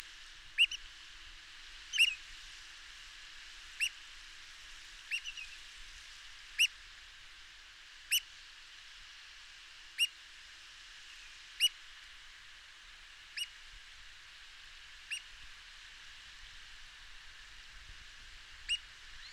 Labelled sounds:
American Oystercatcher (Haematopus palliatus)
- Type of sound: alarm call
- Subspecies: palliatus
- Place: Ahome, Sinaloa, Mexico
- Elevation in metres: 0
- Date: 2019-07-03 08:00
- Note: wildtronics mono amplified Tascam DR05 Known as Frazari Oystercatcher